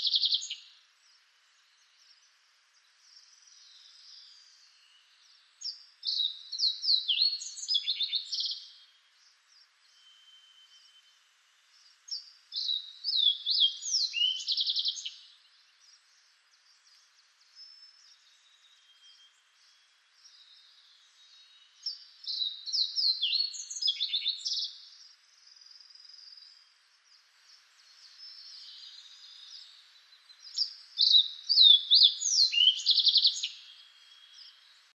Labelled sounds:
Sooty Fox Sparrow (Passerella unalaschcensis)
- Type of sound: song